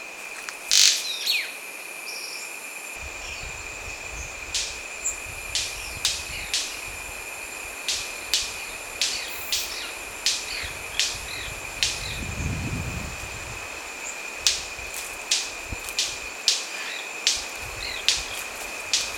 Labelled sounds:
White-collared Manakin (Manacus candei)
- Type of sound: song